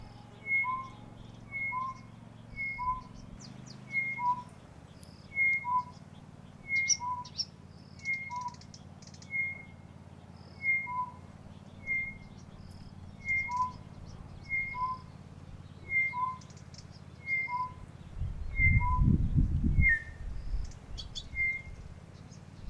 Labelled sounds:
Tropical Boubou (Laniarius major)
- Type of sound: song
- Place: Lake Elementaita, Kenya
- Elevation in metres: 1800
- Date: 2015-06-26 09:30